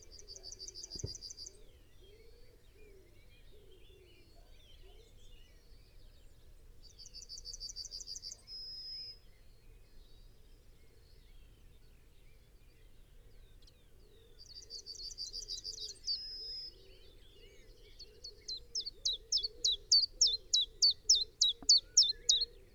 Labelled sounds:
Common Chiffchaff (Phylloscopus collybita)
- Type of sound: song